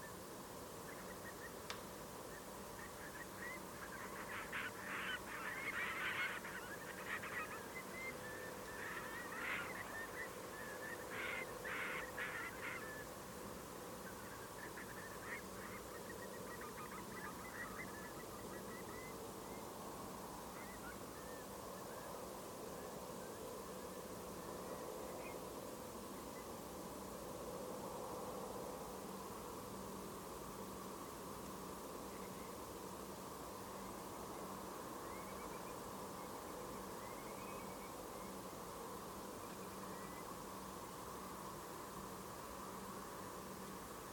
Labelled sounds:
Eurasian Whimbrel (Numenius phaeopus)